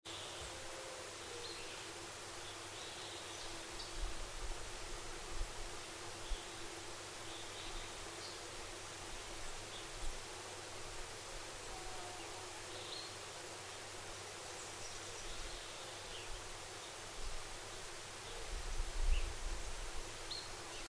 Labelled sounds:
Vermilion Flycatcher (Pyrocephalus obscurus)
- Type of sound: song
- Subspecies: cocachacrae
- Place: Pozo Almonte (near La Huayca), Tamarugal, Región de Tarapacá, Chile
- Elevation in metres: 1000
- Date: 2017-02-08 08:00